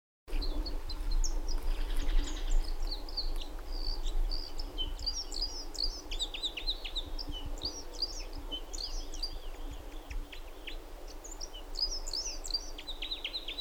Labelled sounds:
Red Crossbill (Loxia curvirostra)
- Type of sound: flight call, song
- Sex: male
- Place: Gmina Lipowiec Kościelny (near Cegielnia Lewicka), mławski, mazowieckie, Poland
- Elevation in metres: 160
- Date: 2017-03-22 09:30
- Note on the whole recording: Adult male singing at the top of the larch, then flies away. In coniferous forest